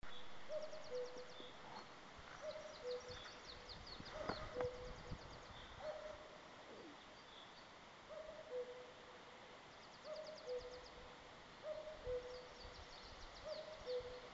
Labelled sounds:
Marsh Tit (Poecile palustris)
- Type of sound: song
- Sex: male
- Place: Bolshoy Kundysh, Russian Federation
- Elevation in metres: 70
- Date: 2013-05-19 15:00